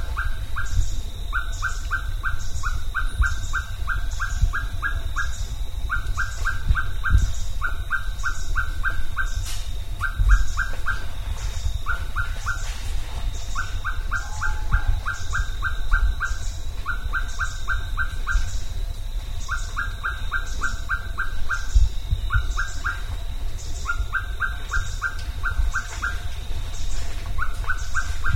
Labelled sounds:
Blackish Tapaculo (Scytalopus latrans)
- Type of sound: song